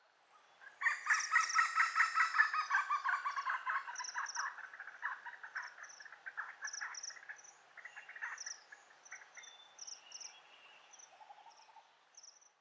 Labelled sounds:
Western Plantain-eater (Crinifer piscator)
- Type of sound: call
- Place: Le Firdou, Kolda, Casamance, Senegal
- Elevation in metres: 10
- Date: 2019-05-15 07:30